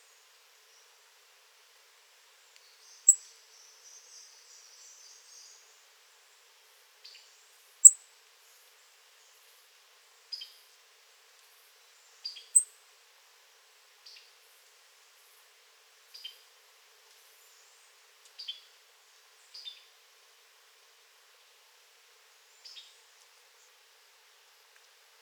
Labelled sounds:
Fiery-throated Fruiteater (Pipreola chlorolepidota)
- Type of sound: call